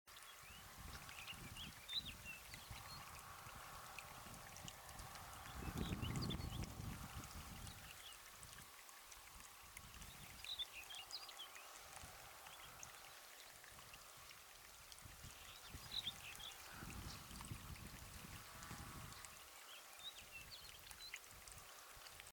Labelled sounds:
Güldenstädt's Redstart (Phoenicurus erythrogastrus)
- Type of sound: song
- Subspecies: grandis
- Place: Ili-Alatau national park, Almaty province, Kazakhstan
- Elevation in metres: 2400
- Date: 2009-05-20 11:00